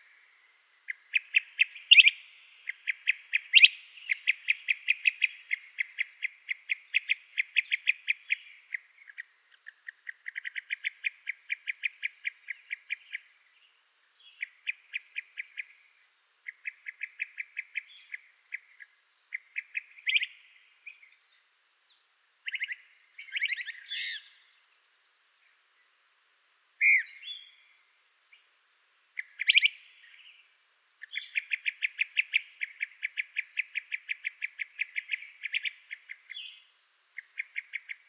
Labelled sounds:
Brown-crested Flycatcher (Myiarchus tyrannulus)
- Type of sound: call